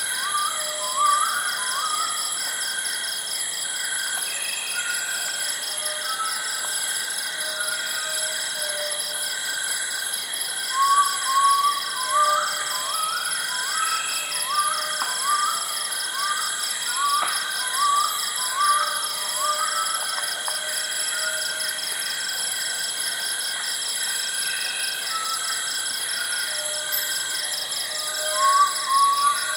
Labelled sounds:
Oriental Bay Owl (Phodilus badius)
- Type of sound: song